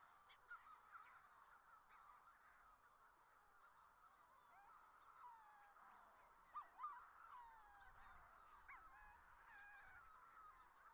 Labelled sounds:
Manx Shearwater (Puffinus puffinus)
- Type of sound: call